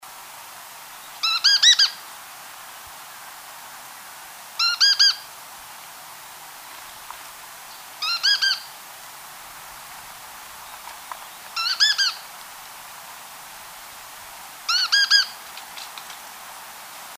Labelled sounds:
Mouse-colored Tyrannulet (Phaeomyias murina)
- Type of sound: canto
- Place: Reservas legais/Brandão, Cuite-PB, Paraíba, Brazil
- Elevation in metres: 450
- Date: 2014-04-25 10:00